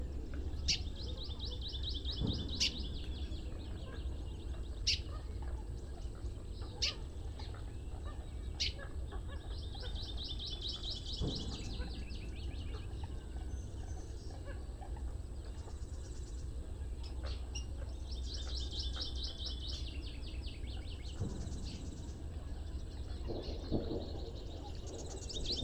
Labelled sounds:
Black-polled Yellowthroat (Geothlypis speciosa)
- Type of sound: call, song
- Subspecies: speciosa
- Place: Ciénegas del Lerma, México, Mexico
- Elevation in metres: 2600
- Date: 2018-07-07 16:00